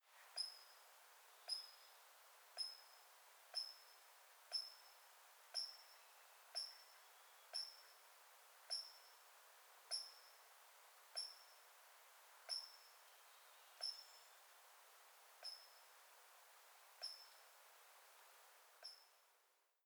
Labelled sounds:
Eurasian Coot (Fulica atra)
- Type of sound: call
- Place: Sheffield District (near Sheffield), South Yorkshire, England, United Kingdom
- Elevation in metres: 110
- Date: 2019-03-01 19:00
- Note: Nocturnal contact call